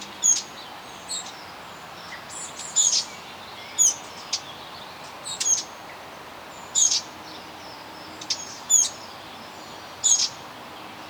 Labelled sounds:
Eurasian Blackcap (Sylvia atricapilla)
- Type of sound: begging call